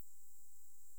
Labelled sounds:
Dark Bush-cricket (Pholidoptera griseoaptera)
- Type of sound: calling song
- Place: Vaals, Vijlen, Groenenweg, Netherlands
- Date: 2017-09-17 00:30